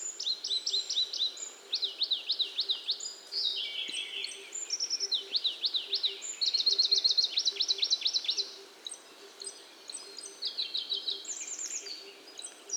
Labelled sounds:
Pallas's Leaf Warbler (Phylloscopus proregulus)
- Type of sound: song